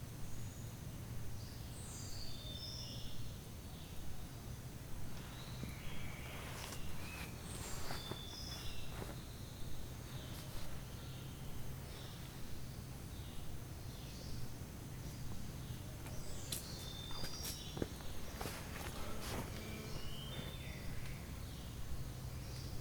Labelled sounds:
Indochinese Blue Flycatcher (Cyornis sumatrensis)
- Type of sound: song
- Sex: male
- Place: Protection forest, five point count on forest interior, Laos university demostration forest, Vientiane Prefecture, Laos
- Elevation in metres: 340
- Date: 2018-11-08 08:30
- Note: I think that this is a male of this species, I'm not 100 % sure because I could not see the birds, but this song seems to fix tp this species. However, comments are welcomed